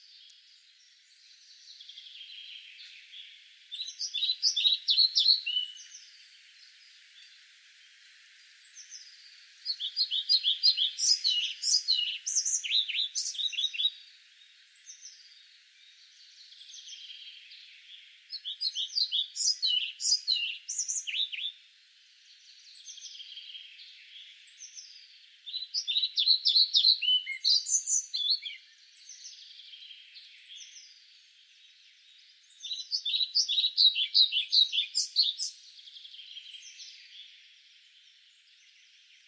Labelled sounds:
European Pied Flycatcher (Ficedula hypoleuca)
- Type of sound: song